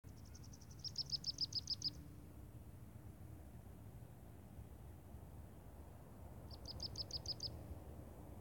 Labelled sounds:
Karoo Prinia (Prinia maculosa)
- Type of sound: call
- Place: Stellenbosch, Cape Winelands, Western Cape, South Africa
- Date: 2016-01-13 08:00
- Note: this call was recorded high up on a Stellenbosch farm on 13 January 2016. The bird was not seen. The vegetation type of the location is Renosterveld